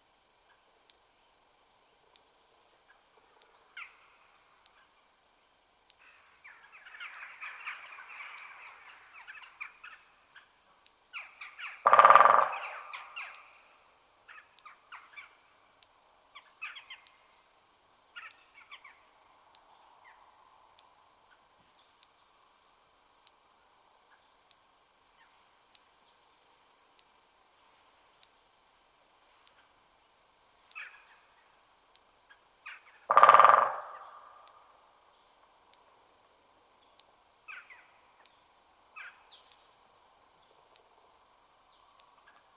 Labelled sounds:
Great Spotted Woodpecker (Dendrocopos major)